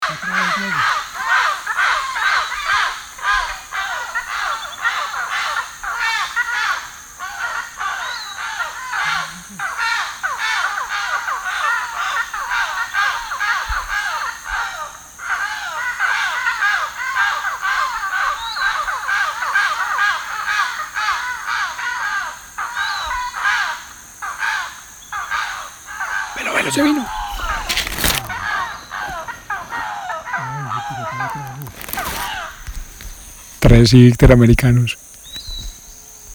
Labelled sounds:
Red-throated Caracara (Ibycter americanus)
- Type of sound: song
- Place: Carepa, Antioquia-Finca la Alborada, Colombia
- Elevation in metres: 850
- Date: 2018-02-07 15:00